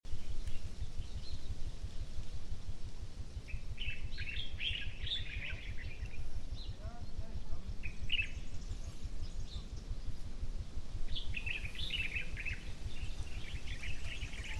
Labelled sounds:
Common Bulbul (Pycnonotus barbatus)
- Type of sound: song
- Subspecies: barbatus
- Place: Oued Massa, Morocco
- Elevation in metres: 20
- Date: 2017-03-15 17:30